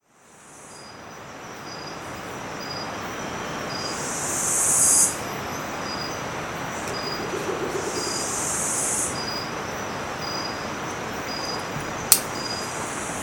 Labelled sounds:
Band-bellied Owl (Pulsatrix melanota)
- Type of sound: song
- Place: Cabaña Kawari, quebrada Piskuyaco. Miraflor (Cauca), Colombia
- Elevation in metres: 700
- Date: 2019-05-04 06:00